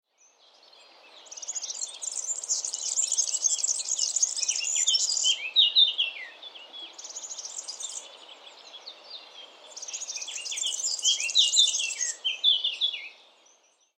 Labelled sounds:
European Serin (Serinus serinus)
- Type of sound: call, song
- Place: Ribeiras do Támega, Tamaguelos, Oímbra, Galicia, Spain
- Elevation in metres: 360
- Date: 2022-05-13 16:30